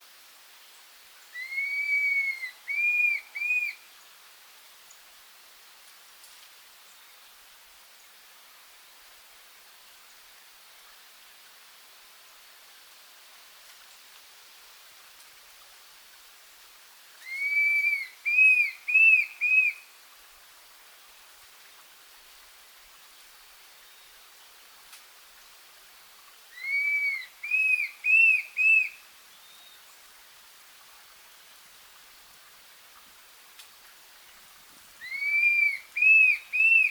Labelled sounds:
Tufted Antshrike (Mackenziaena severa)
- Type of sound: song
- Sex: male
- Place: Doutor Pedrinho, Santa Catarina, Brazil
- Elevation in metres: 500
- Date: 2016-06-10 10:16